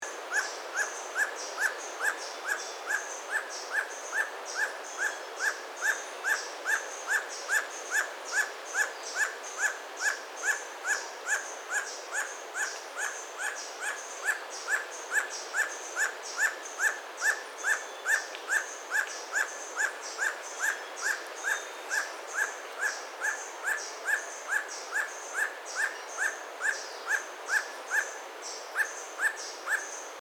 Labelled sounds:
Blue-throated Toucanet (Aulacorhynchus caeruleogularis)
- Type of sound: song
- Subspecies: caeruleogularis
- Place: Sendero Los Quetzales, Chiriqui Province, Panama
- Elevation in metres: 2200
- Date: 2009-03-22 12:40